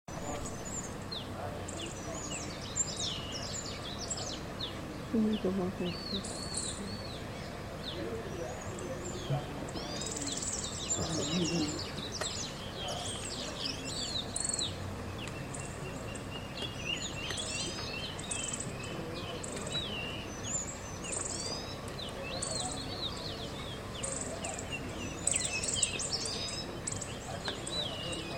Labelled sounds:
Chestnut-crowned Sparrow-Weaver (Plocepasser superciliosus)
- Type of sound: call, song
- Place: Mole National Park, Ghana
- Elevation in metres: 460
- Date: 2015-04-02 07:00
- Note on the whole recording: Singing the scratchy song and also giving the dry purring call, two birds at the lookout by the lodge, ferrying nest material to their nests on the slope below